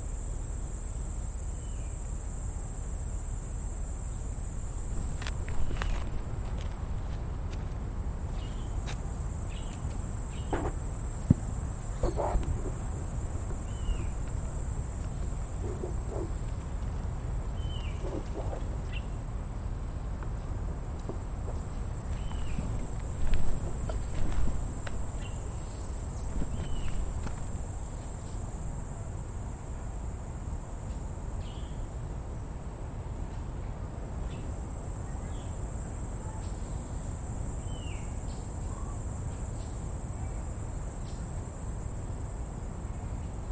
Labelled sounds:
Orange-crowned Oriole (Icterus auricapillus)
- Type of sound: song